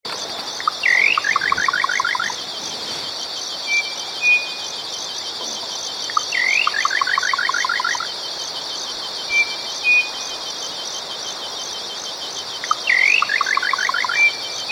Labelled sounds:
Little Nightjar (Setopagis parvula)
- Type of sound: song
- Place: Campo de Ademar Dri, costa lago Salto Grande, 7 km al sur de Federación, Entre Ríos, Argentina., Argentina
- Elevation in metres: 36
- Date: 2010-10-22 22:30
- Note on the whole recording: Caprimulgus canta y Tapera contesta, o viceversa. La grabación total dura 3 min 47 seg, esta es la primera parte hasta los 2 min, continúa en XC71659 Tapera naevia